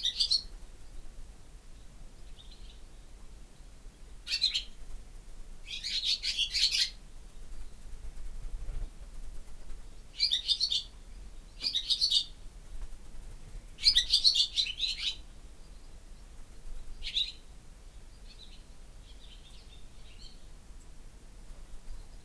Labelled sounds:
Barn Swallow (Hirundo rustica)
- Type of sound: call